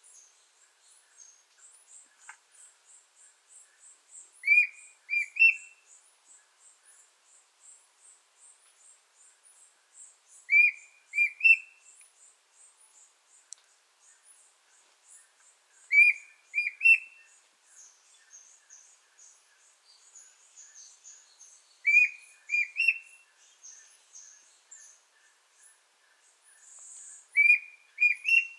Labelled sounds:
Brown-banded Antpitta (Grallaria milleri)
- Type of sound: song